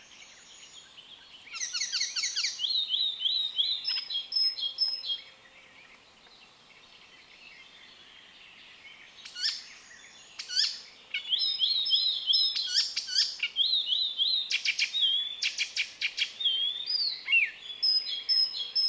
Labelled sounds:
Icterine Warbler (Hippolais icterina)
- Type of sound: song
- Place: Trögden, Uppsala län, Sweden
- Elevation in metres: 10
- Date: 2016-06-22 03:47